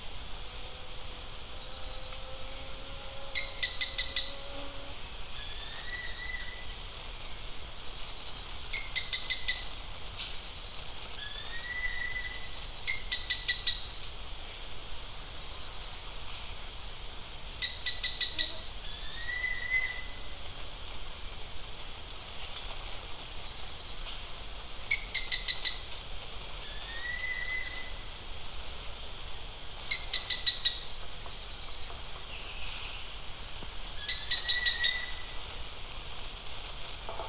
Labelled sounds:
White-eyed Tody-Tyrant (Hemitriccus zosterops)
- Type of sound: song